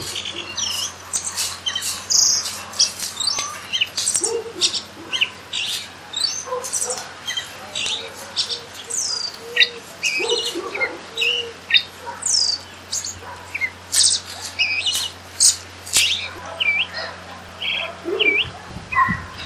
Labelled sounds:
Creamy-bellied Thrush (Turdus amaurochalinus)
- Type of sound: song